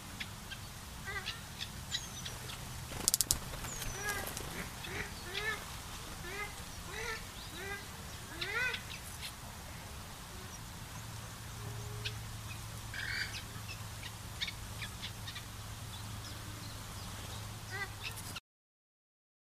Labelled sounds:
Western Swamphen (Porphyrio porphyrio)
- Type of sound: call